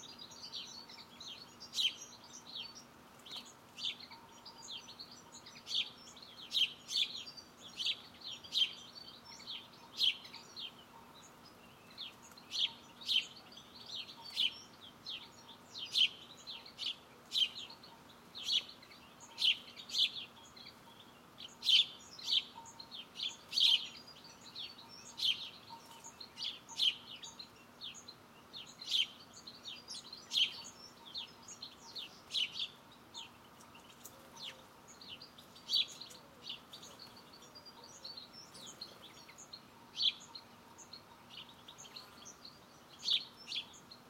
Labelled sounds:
House Sparrow (Passer domesticus)